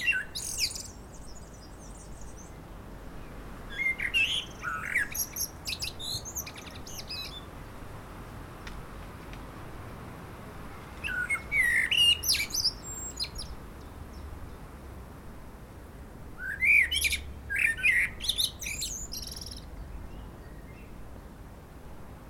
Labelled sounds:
Common Blackbird (Turdus merula)
- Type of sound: song